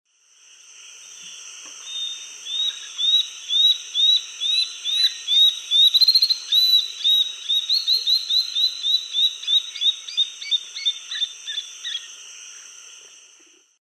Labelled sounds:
Pied Puffbird (Notharchus tectus)
- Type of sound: song
- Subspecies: picatus
- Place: Sucumbíos: 'La Selva Jungle Lodge', n bank Río Napo, Ecuador
- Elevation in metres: 220